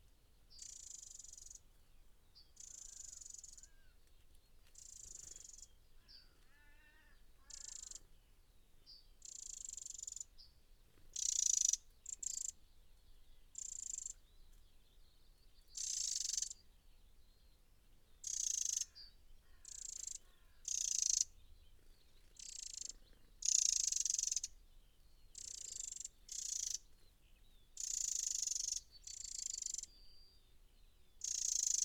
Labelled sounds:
Eurasian Wren (Troglodytes troglodytes)
- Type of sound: call